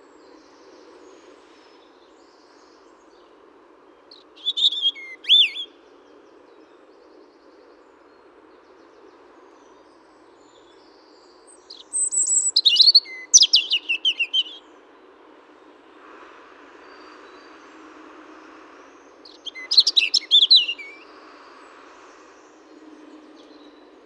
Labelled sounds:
European Robin (Erithacus rubecula)
- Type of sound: song